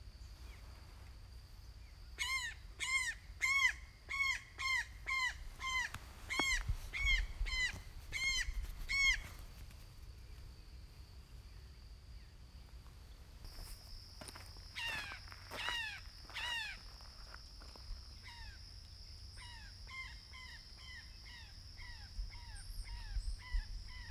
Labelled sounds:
Brown Jay (Psilorhinus morio)
- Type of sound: call, flight call
- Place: Sima de las Cotorras, Ocozocoautla de Espinosa, Chiapas, Mexico
- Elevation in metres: 850
- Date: 2017-10-30 07:00
- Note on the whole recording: Some interference spliced out